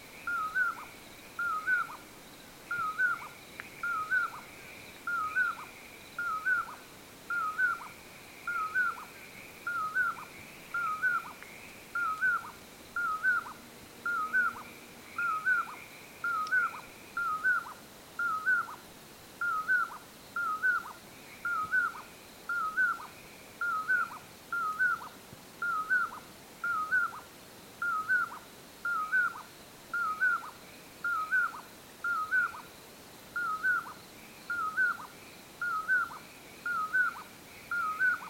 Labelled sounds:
Common Poorwill (Phalaenoptilus nuttallii)
- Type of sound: song